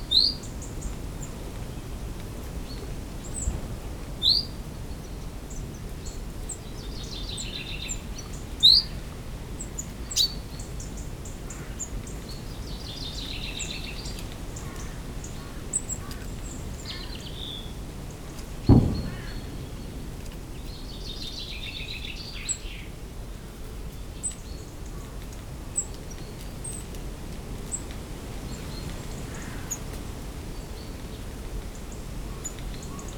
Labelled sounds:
Great Tit (Parus major)
- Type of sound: call